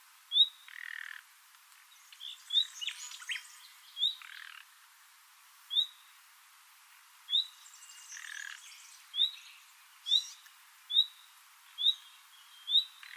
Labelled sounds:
Common Nightingale (Luscinia megarhynchos)
- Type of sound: alarm call
- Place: Portel-des-Corbières, Aude, Languedoc-Roussillon, France
- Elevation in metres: 50
- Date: 2013-06-07 16:00